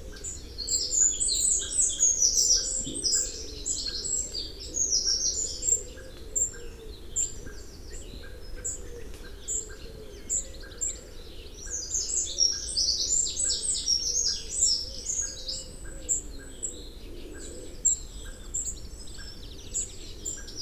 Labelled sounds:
Spotted Flycatcher (Muscicapa striata)
- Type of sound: call